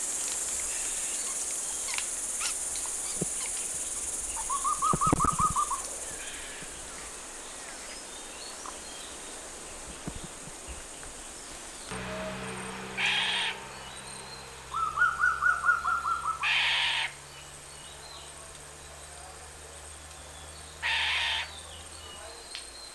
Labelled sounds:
Coquerel's Coua (Coua coquereli)